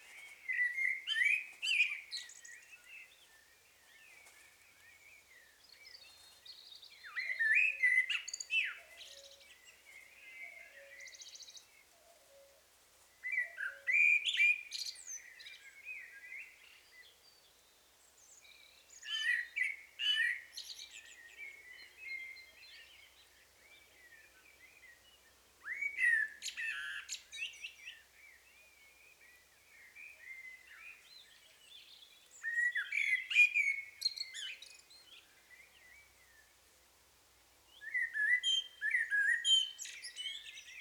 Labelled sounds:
Common Blackbird (Turdus merula)
- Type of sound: song